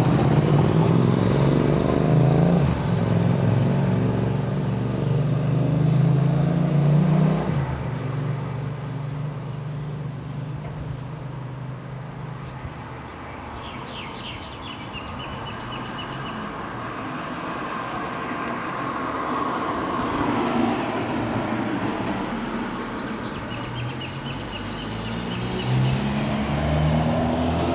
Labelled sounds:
Common Myna (Acridotheres tristis)